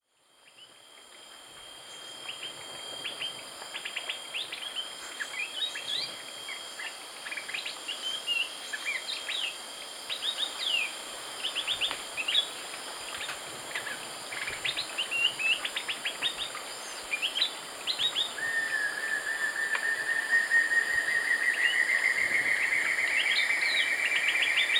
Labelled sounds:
Grey-bellied Bulbul (Ixodia cyaniventris)
- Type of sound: song
- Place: Roadside Spring, Bala Sector, Hala-Bala Wildlife Sanctuary, Thailand
- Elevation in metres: 400
- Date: 2014-06-21 13:00
- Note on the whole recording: Bird recorded from a blind at a spring where birds (mostly babblers and bulbuls) were bathing during the afternoon